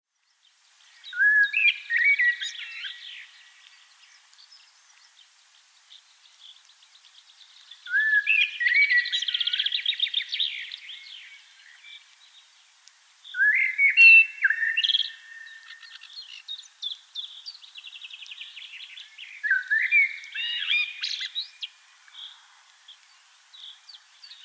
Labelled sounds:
Common Blackbird (Turdus merula)
- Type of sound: song
- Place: Lümanda vald, Saaremaa, Estonia
- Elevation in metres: 0
- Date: 2017-05-16 12:37